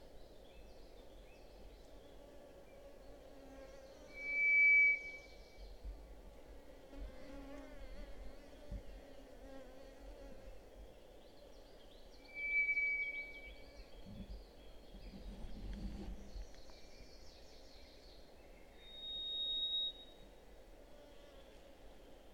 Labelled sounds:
White's Thrush (Zoothera aurea)
- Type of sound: song
- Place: Krasnovisherskiy rayon, Perm Krai, Russian Federation
- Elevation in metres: 440
- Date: 2016-06-15 9:30